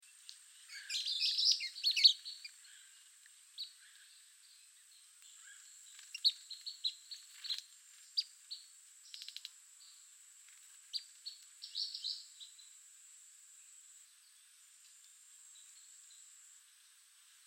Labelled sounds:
Northern Tufted Flycatcher (Mitrephanes phaeocercus)
- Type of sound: call
- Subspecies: tenuirostris
- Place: Mesa El Campanero, Yécora, Sonora, Mexico
- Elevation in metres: 2100
- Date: 2019-07-29 12:04
- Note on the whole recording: intervals shortened at 0:06, 0:33, 1:16; several family groups around, and there were multiple chases and aerial interactions, some seeming intra-family, others inter-family; not really sure what is going on, except that this species was active, energetic, and vocal regularly today with many interactions; perhaps best after 2:58 for 30 seconds